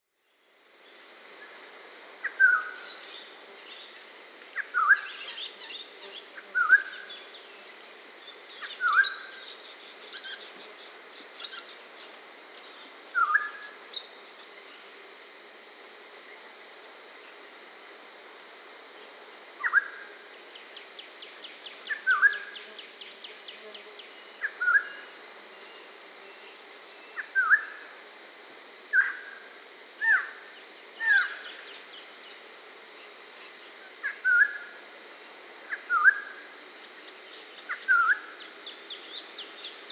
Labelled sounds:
Hornbill Friarbird (Philemon yorki)
- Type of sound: call
- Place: Russell River NP, Queensland, Australia
- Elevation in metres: 10
- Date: 2020-01-21 08:00